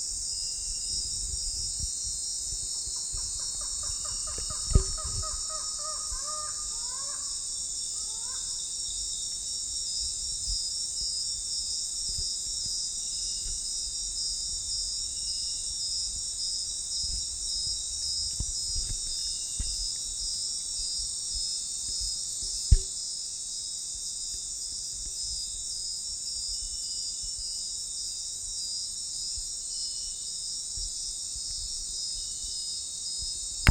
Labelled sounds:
Slaty-backed Forest Falcon (Micrastur mirandollei)